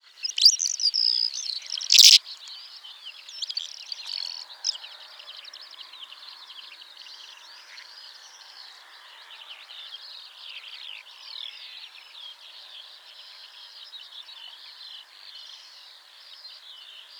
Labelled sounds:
Calandra Lark (Melanocorypha calandra)
- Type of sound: call, flight call, song
- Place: Saint-Martin-de-Crau, Bouches-du-Rhône, Provence-Alpes-Côte d'Azur, France
- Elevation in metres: 20
- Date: 2018-04-14 08:00